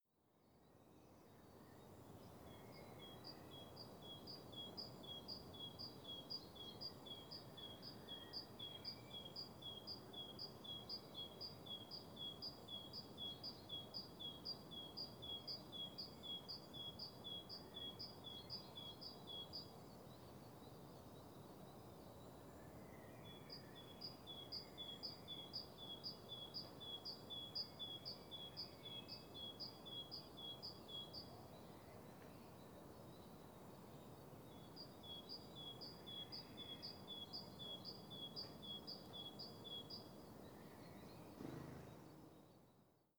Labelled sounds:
Great Tit (Parus major)
- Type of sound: song
- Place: Arnhem, Arnhem, Gelderland, Netherlands
- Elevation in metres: 10
- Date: 2017-04-06 06:50
- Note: The very first start of the song of this bird this morning... 34 strophes at first... then about 16 and then 11, after this it stays at about 8... Interesting